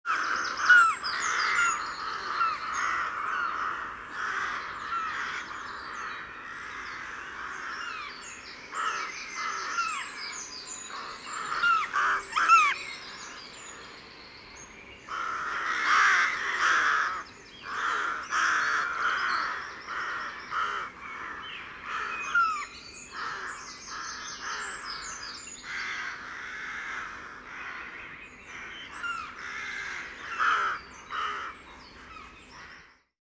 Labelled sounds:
Rook (Corvus frugilegus)
- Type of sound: call, flight call, song
- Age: juvenile
- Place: Firminy, Loire, Rhone-Alpes, France
- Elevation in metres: 480
- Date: 2006-04-09 07:30